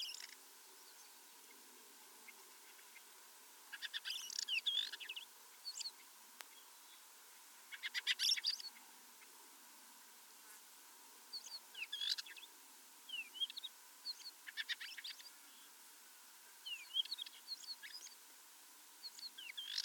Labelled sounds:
Northern Wheatear (Oenanthe oenanthe)
- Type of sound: song